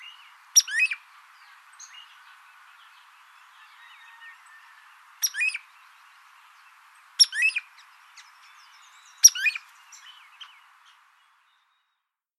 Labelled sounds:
Groove-billed Ani (Crotophaga sulcirostris)
- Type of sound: song
- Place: Rumi Wilco, Vilcabamba, Loja, Ecuador
- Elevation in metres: 1500
- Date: 2014-12-20 08:30